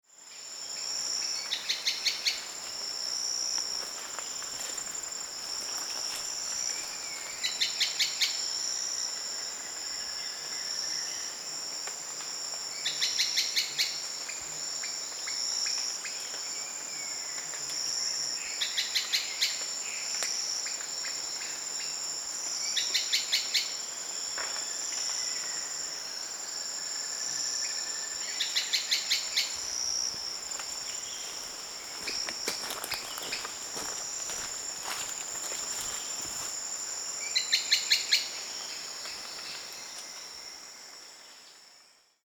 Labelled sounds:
Cinnamon-crested Spadebill (Platyrinchus saturatus)
- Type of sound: song
- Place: Roura, Montagne Maripa, French Guiana
- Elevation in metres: 20
- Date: 2010-07-13